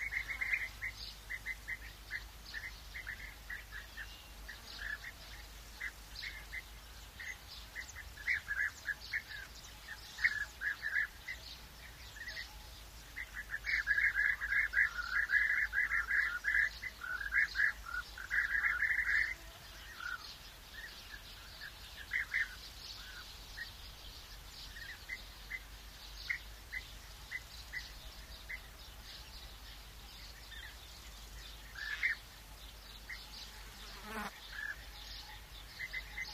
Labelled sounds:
European Bee-eater (Merops apiaster)